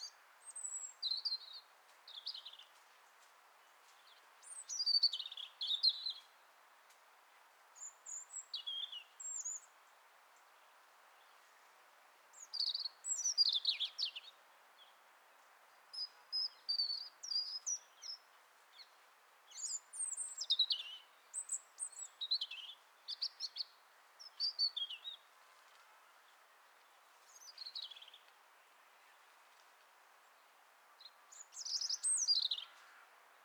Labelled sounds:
European Robin (Erithacus rubecula)